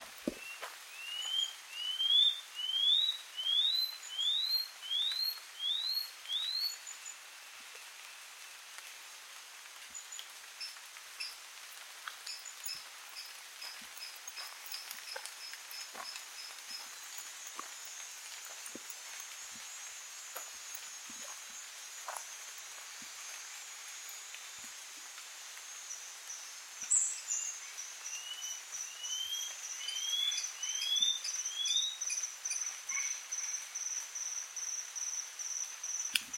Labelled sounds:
Common Scale-backed Antbird (Willisornis poecilinotus)
- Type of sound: song
- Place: Kourou, piste de la Montagne Plomb, French Guiana
- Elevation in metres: 10
- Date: 2019-05-01 07:00